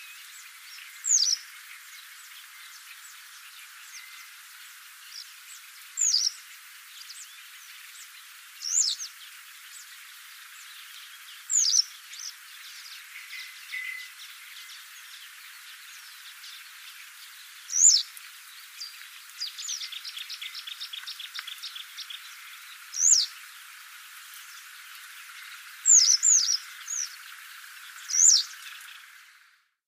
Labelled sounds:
Western Yellow Wagtail (Motacilla flava)
- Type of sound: song
- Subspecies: iberiae
- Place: Alcochete, Alcochete, Setúbal, Portugal
- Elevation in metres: 10
- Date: 2016-04-18 09:30